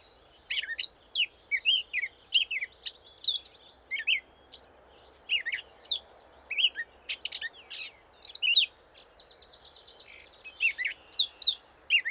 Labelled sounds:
Grey Catbird (Dumetella carolinensis)
- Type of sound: song